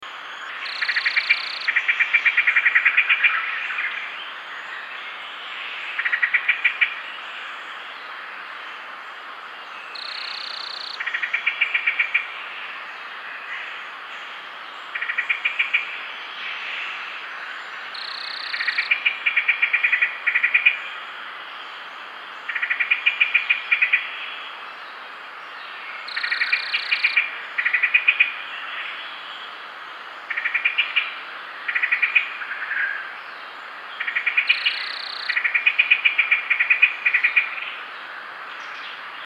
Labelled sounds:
Little Greenbul (Eurillas virens)
- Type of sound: call
- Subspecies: zombensis
- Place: Amani Forest Reserve, Road to Amani from Muheza, Tanga Region, Tanzania
- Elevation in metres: 220
- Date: 2017-10-17 14:42